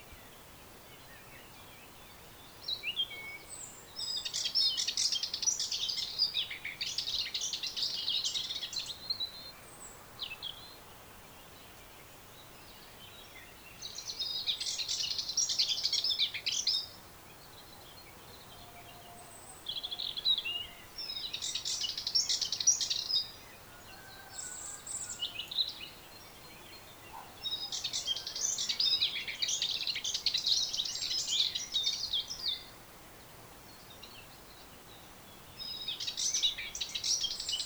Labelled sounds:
Eastern Subalpine Warbler (Curruca cantillans)
- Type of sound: song